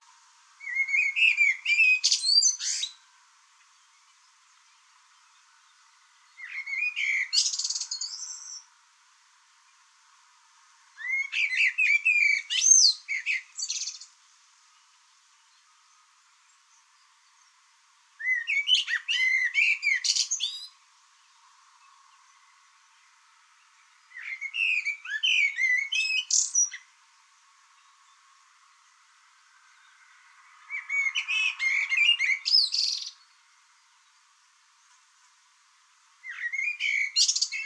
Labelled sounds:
Common Blackbird (Turdus merula)
- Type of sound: song
- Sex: male
- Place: Umurbey Deltası, Lapseki, Çanakkale, Turkey
- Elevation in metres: 10
- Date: 2019-05-11 16:30